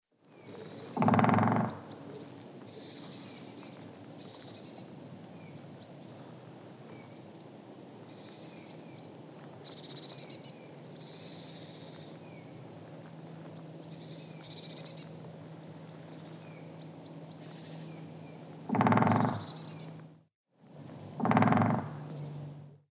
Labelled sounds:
Great Spotted Woodpecker (Dendrocopos major)
- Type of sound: drumming
- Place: Fiby Urskog, Uppland, Sweden
- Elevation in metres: 50
- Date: 2012-03-06 07:15